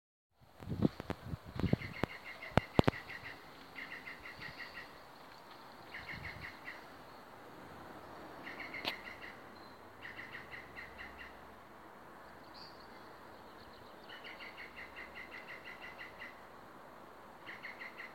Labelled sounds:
European Green Woodpecker (Picus viridis)
- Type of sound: alarm call
- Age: adult
- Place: Saint-Germain-en-Laye, Yvelines, Île-de-France, France
- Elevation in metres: 90
- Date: 2020-07-06 09:00
- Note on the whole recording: Hello. Thank you for your help